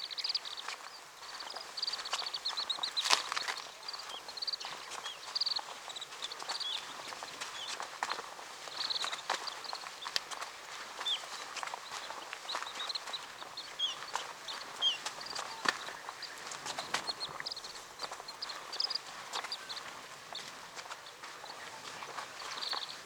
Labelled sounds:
Little Stint (Calidris minuta)
- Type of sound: flight call